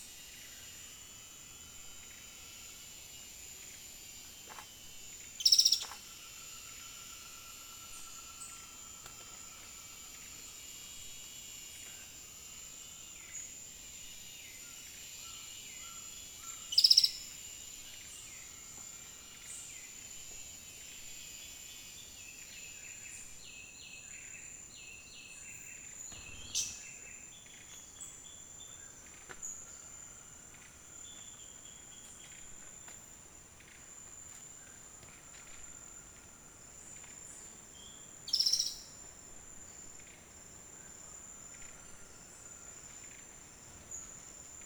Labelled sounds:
Slaty-winged Foliage-gleaner (Philydor fuscipenne)
- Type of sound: call